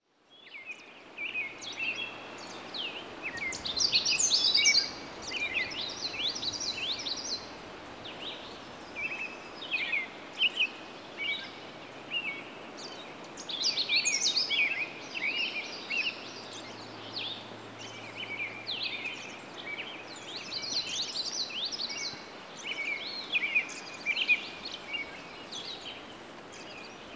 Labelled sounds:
Canada Warbler (Cardellina canadensis)
- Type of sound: song
- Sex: male
- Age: adult
- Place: MacKinnon Rd South, Canada
- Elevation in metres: 30
- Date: 2020-06-04 08:55